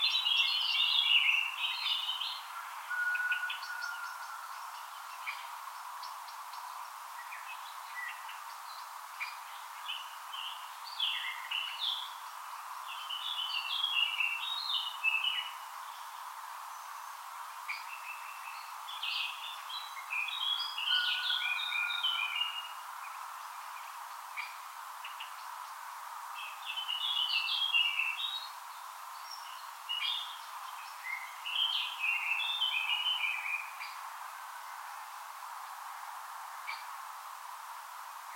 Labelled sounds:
Eurasian Blackcap (Sylvia atricapilla)
- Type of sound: song